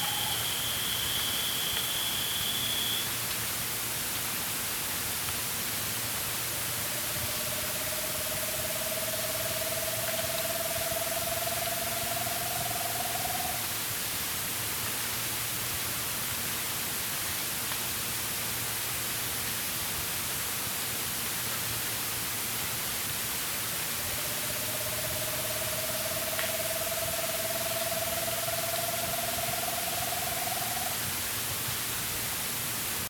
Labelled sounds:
Giant Antpitta (Grallaria gigantea)
- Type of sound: song